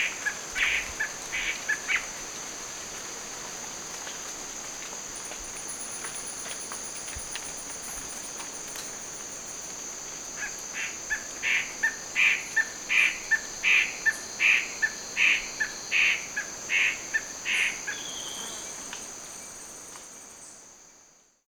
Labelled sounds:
Grey Antbird (Cercomacra cinerascens)
- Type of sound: song